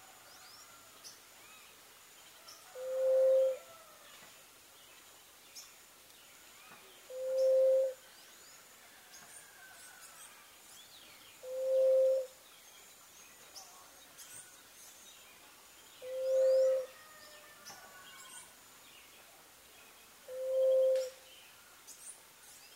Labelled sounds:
Grey-fronted Dove (Leptotila rufaxilla)
- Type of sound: song